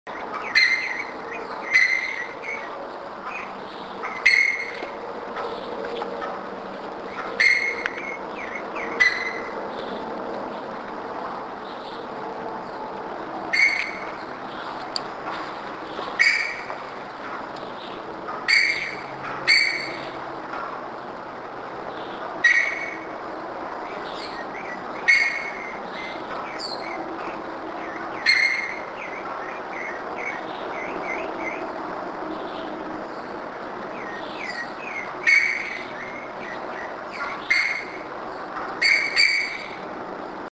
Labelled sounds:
Buff-necked Ibis (Theristicus caudatus)
- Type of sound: call
- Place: Brazil Vila Velha State Park, Paraná state, Brazil
- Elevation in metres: 1000
- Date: 2007-10-06 09:45